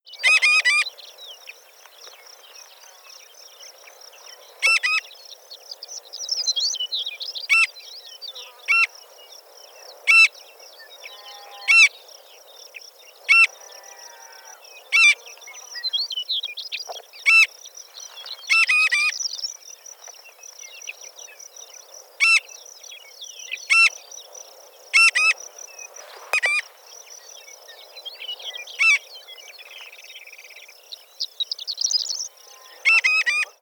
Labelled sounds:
Marbled Godwit (Limosa fedoa)
- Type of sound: call
- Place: Bitter Creek Wilderness Study Area, Valley County, Montana, United States
- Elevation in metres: 900
- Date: 2015-06-23